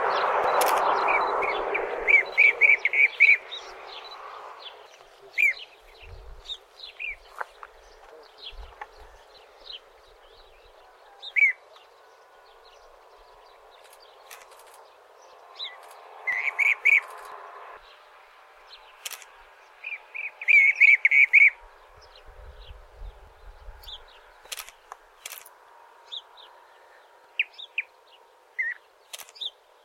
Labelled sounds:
Blue-cheeked Bee-eater (Merops persicus)
- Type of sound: call